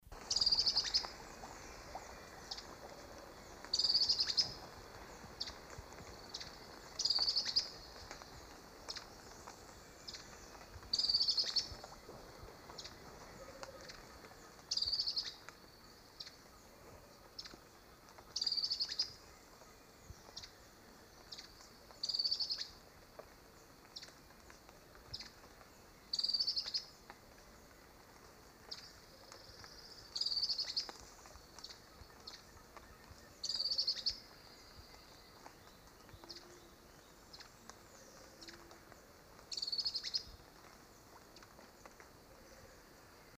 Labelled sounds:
Greenish Tyrannulet (Phyllomyias virescens)
- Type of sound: canto del amanecer
- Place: Arroyo Yprana, RN Bosque Mbaracayú, Canindeyú, Paraguay
- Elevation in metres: 190
- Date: 1996-08-23 05:55
- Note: Id. 90%; poca luz en momento de grabación (amaneciendo); corte sin modificar; canto duro varios minutos; "bosque bajo" cerca de arroyo, afluente del Jejui-mi; abundan myrtaceae y sotobosque relativamente limpio. Ambiente fresco tras aguacero nocturno; ejemplar a unos 8m altura